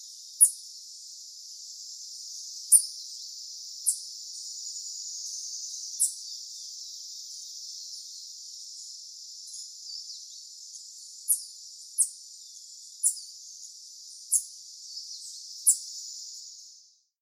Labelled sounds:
Bananaquit (Coereba flaveola)
- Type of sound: call
- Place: Reserva Mangaloma, Pichincha, Ecuador
- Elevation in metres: 850
- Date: 2015-04-02 09:30